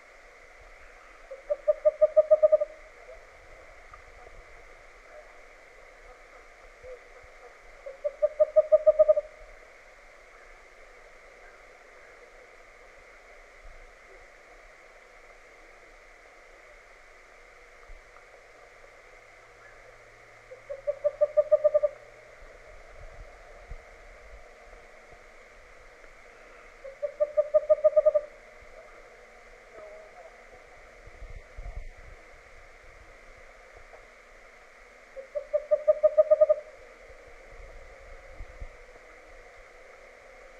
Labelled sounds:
Western Screech Owl (Megascops kennicottii)